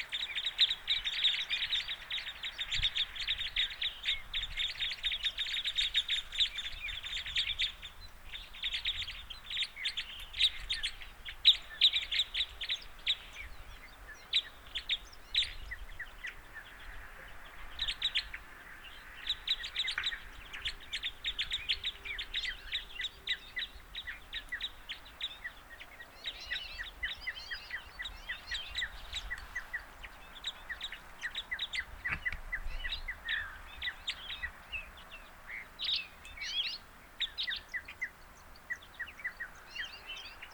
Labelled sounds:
Red Crossbill (Loxia curvirostra)